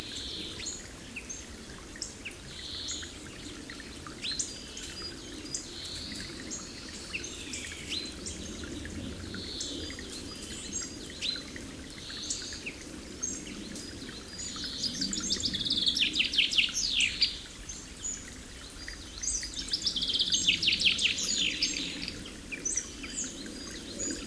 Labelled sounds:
Hawfinch (Coccothraustes coccothraustes)
- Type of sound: song
- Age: adult
- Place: Panczarewo (near Pancharevo), Sofia, Sofia City Province, Bulgaria
- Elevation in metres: 800
- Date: 2021-04-09 16:30
- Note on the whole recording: Perhaps Dendrocopos major but might be perhaps confused with the chaffinch's song. Field recording carried out with a Zoom H4n Pro recorder & EM272 omni-directional mics. High-pass filter & normalisation of peak amplitude at -2dB